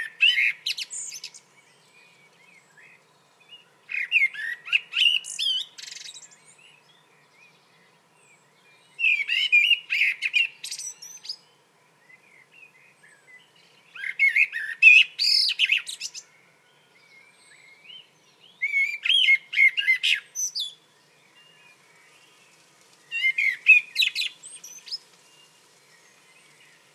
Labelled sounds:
Common Blackbird (Turdus merula)
- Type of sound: song